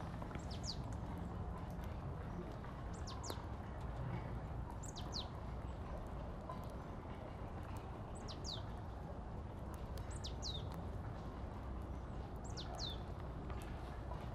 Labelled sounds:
Marsh Tit (Poecile palustris)
- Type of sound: call
- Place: Mykolaiv, Mykolaivs'kyi district, L'vivs'ka oblast, Ukraine
- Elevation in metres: 280
- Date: 2023-01-14 11:00